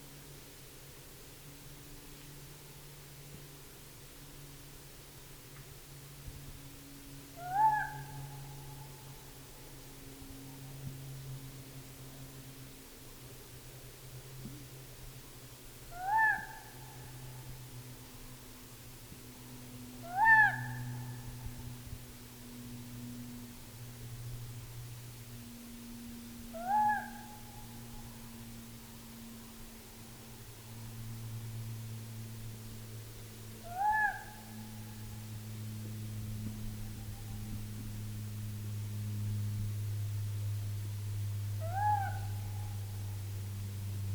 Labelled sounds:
Boreal Owl (Aegolius funereus)